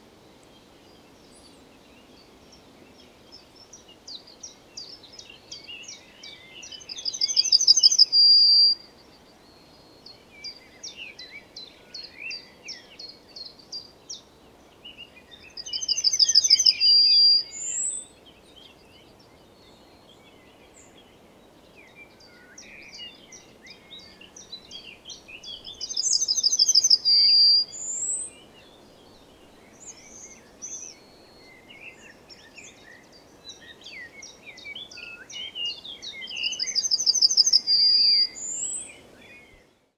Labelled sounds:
Yellowhammer (Emberiza citrinella)
- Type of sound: song